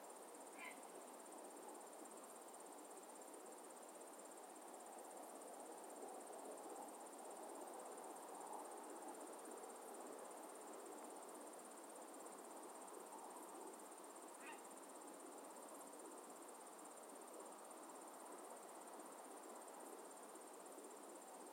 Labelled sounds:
Grey Heron (Ardea cinerea)
- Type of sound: call
- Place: Bobingen / Schwettinger -in Bayern, Germany
- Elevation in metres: 516
- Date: 2018-09-16